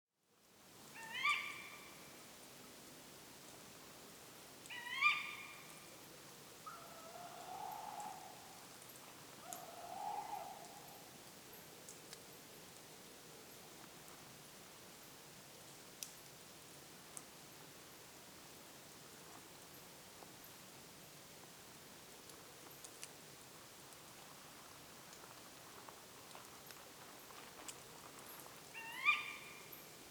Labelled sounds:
Tawny Owl (Strix aluco)
- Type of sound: call
- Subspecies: willkonskii
- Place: Darkesh, Maneh Va Samalqan, North Khorasan Province, Iran
- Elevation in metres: 1600
- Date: 2022-04-30 00:20